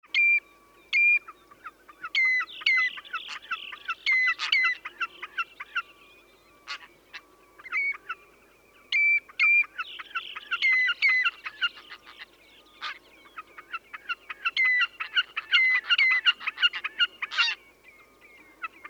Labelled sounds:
Common Redshank (Tringa totanus)
- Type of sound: call, song
- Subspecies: robusta
- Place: Stöng, Mývatn, Iceland
- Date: 2011-05-31 05:24